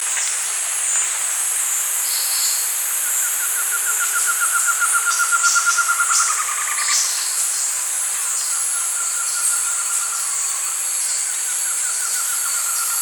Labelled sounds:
White-tailed Trogon (Trogon chionurus)
- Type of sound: song
- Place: Playa de Oro, Esmeraldas Province, Ecuador
- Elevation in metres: 160
- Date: 2012-03-23 11:32
- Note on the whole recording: song of a pair from the understorey, some species of antshrike, antvireo or antbird